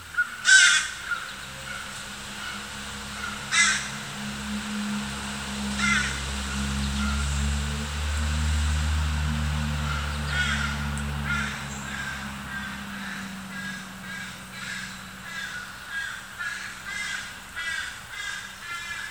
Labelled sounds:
American Crow (Corvus brachyrhynchos)
- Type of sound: call